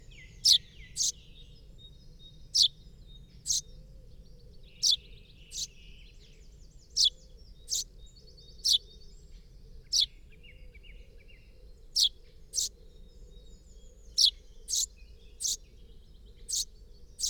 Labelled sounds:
Eurasian Tree Sparrow (Passer montanus)
- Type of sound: call
- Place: Ryedale District (near West Lutton), North Yorkshire, England, United Kingdom
- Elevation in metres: 100
- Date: 2015-05-26 06:43